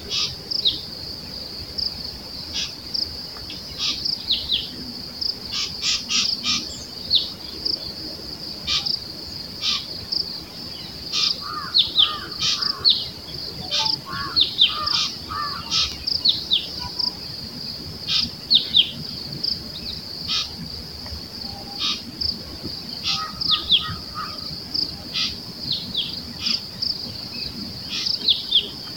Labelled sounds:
Ashy Drongo (Dicrurus leucophaeus)